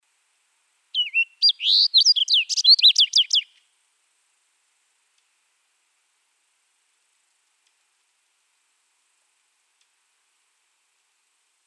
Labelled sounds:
Red Fox Sparrow (Passerella iliaca)
- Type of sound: song
- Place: Tahoe National Forest. Jones Valley, United States
- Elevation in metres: 1900
- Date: 2000-06-16 10:12